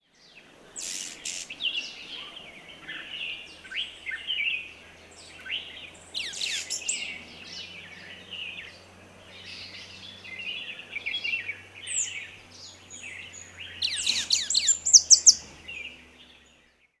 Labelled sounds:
Mauritius Fody (Foudia rubra)
- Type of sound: call, song
- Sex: female, male
- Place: Alexandra Falls, Black River Gorges National Park, Savanne District, Mauritius
- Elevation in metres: 650
- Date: 2017-10-03 09:40